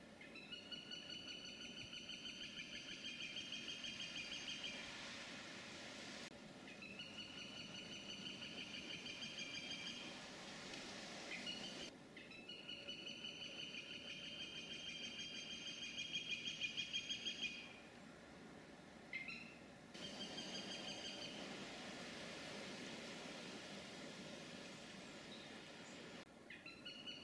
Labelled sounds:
Northern Goshawk (Accipiter gentilis)
- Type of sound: call
- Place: La Flotte, Charente-Maritime, Nouvelle-Aquitaine, France
- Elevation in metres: 10
- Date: 2015-03-23 11:00
- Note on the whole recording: Record from 11h to 15h30